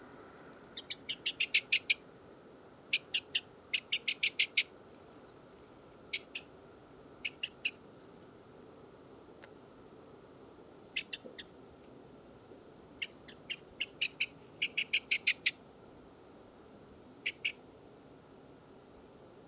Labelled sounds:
Sardinian Warbler (Curruca melanocephala)
- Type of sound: call
- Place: Fréjus, Var, Provence-Alpes-Côte d'Azur, France
- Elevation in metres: 90
- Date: 2018-02-14 17:00